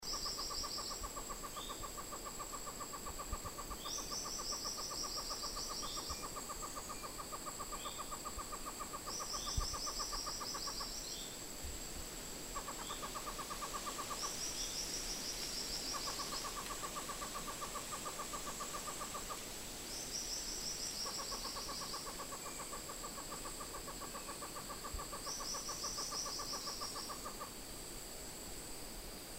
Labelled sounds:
Slaty-tailed Trogon (Trogon massena)
- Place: Trail Sapsurro-Capurgana. Choco, Colombia
- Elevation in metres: 220
- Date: 2010-03-26 6:20